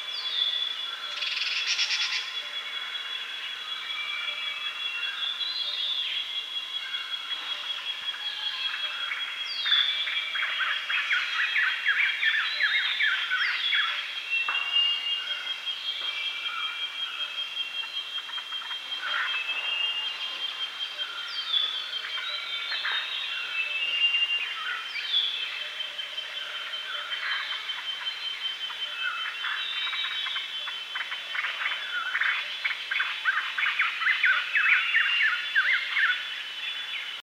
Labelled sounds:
Cabanis's Greenbul (Phyllastrephus cabanisi)
- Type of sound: song